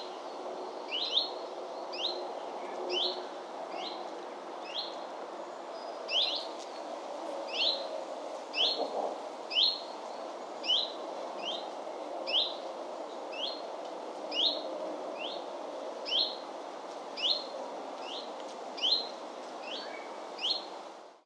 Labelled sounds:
Common Chiffchaff (Phylloscopus collybita)
- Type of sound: call